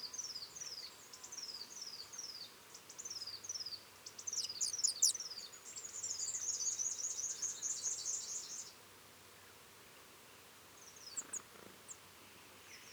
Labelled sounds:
Superb Fairywren (Malurus cyaneus)
- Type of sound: song